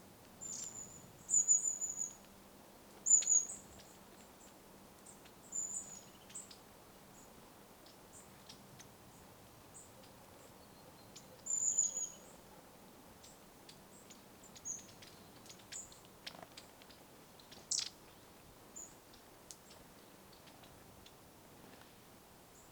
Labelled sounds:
Long-tailed Tit (Aegithalos caudatus)